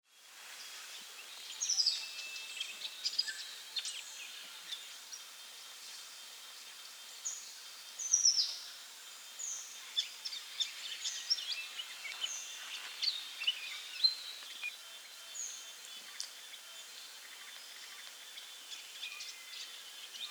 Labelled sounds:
Blue-throated Brown Sunbird (Cyanomitra cyanolaema)
- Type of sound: song
- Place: Budongo Forest, Uganda
- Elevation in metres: 1100
- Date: 2015-03-13 07:49